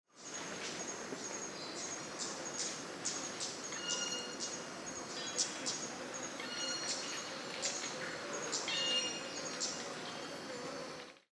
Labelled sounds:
Olive-crowned Flowerpecker (Dicaeum pectorale)
- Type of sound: call
- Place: near Marandan Weser, Batanta, Indonesia
- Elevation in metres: 30
- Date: 2019-08-26 07:30